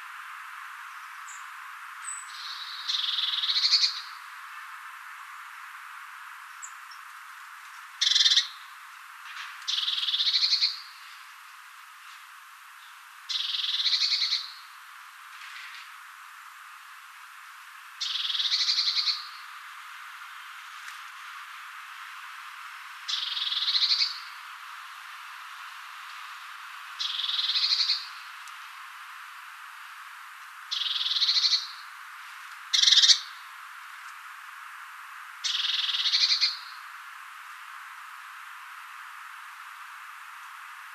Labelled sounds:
Eurasian Blue Tit (Cyanistes caeruleus)
- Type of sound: call